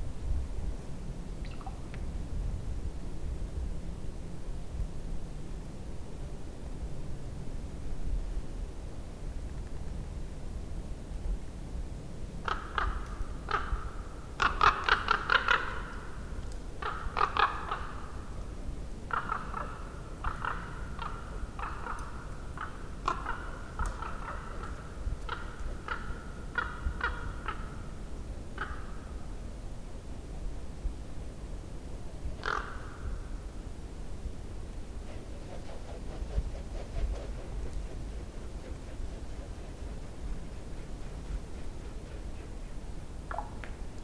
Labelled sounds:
Northern Raven (Corvus corax)